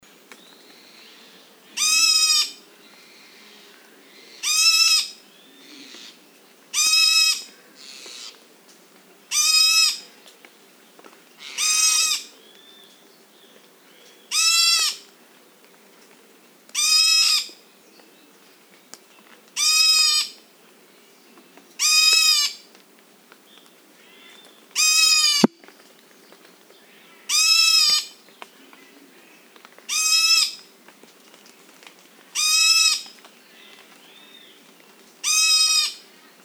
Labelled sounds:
Black Bulbul (Hypsipetes leucocephalus)
- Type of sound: call
- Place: Dongzhai Nature Reserve (disused road through forest), Henan Province, China
- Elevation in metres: 280
- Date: 2014-06-16 06:52